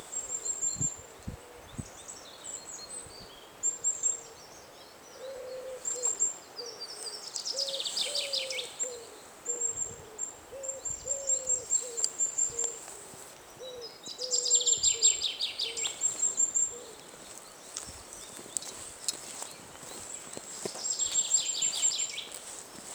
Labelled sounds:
Common Firecrest (Regulus ignicapilla)
- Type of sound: call, song
- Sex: male
- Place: Ulvshale Sommerhusområde, Møn, Denmark
- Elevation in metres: 2
- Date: 2021-03-16 08:21
- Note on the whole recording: High-Pass filter (1000 Hz) using Audacity